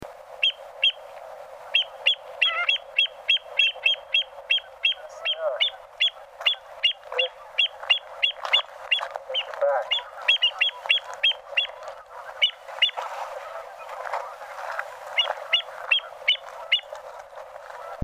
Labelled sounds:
American Avocet (Recurvirostra americana)
- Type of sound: call
- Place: Cheyenne, Laramie, Wyoming, United States
- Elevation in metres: 1800
- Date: 2013-04-30 09:00